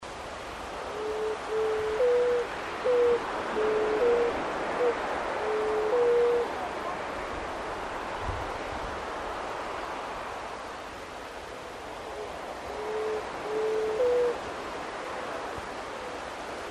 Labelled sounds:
West Peruvian Dove (Zenaida meloda)
- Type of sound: song
- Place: Parque Nacional Machalilla, Manabí, Ecuador
- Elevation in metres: 60
- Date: 2012-07-25 15:30